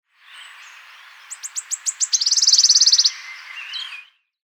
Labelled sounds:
Wood Warbler (Phylloscopus sibilatrix)
- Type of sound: song
- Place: Wageningen, Wageningen, Gelderland, Netherlands
- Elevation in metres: 20
- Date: 2013-04-21 12:00